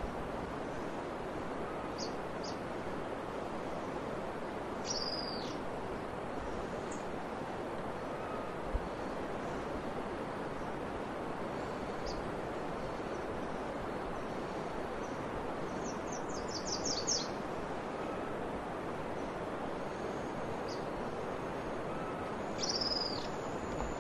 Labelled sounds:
Cinnamon-faced Tyrannulet (Phylloscartes parkeri)
- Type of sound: song